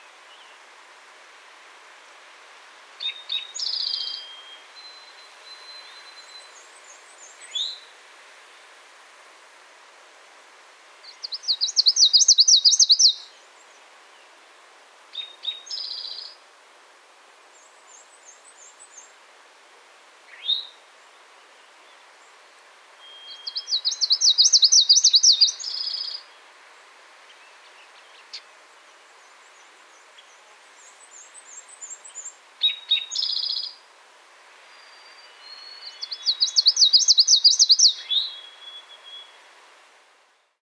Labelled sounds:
Common Yellowthroat (Geothlypis trichas)
- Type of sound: song